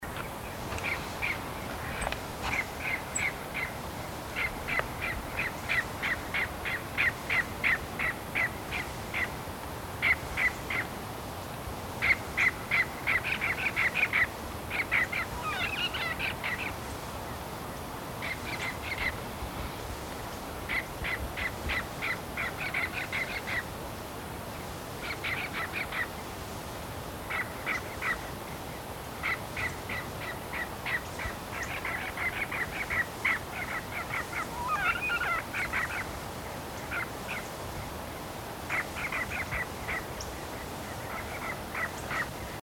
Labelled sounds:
Scaly-naped Amazon (Amazona mercenarius)
- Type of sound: flight call
- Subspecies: mercenarius
- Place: Zamora-Chinchipe: Ventanilla-Christopher Parson trail, Reserva Tapichalaca, Ecuador
- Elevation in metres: 2650
- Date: 2005-09-16 17:55
- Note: Group. Upper montane forest